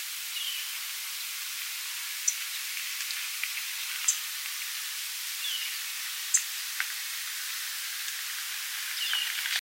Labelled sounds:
Orange-crowned Warbler (Leiothlypis celata)
- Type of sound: call
- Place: Cut Bank, Glacier County, Montana, United States
- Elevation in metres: 1100
- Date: 2017-09-29 11:29